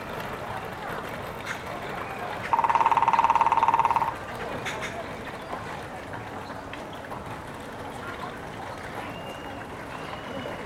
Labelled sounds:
Grey-headed Woodpecker (Picus canus)